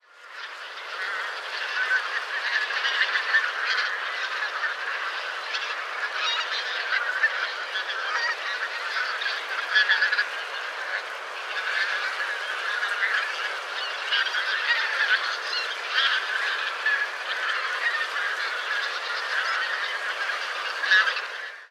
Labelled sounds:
Tundra Bean Goose (Anser serrirostris)
- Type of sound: call
- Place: Wieringerwerf, Hollands Kroon, North Holland, Netherlands
- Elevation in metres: 0
- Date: 2020-01-10 9:40